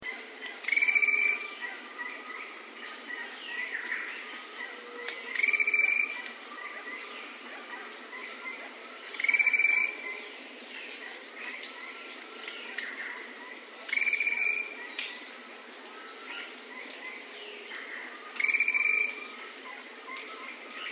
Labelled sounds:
Zimmer's Tody-Tyrant (Hemitriccus minimus)
- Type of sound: song
- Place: Centro de Pesquisa Canguçu, Pium, Tocantins, Brazil
- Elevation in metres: 180
- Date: 2010-09-07 06:30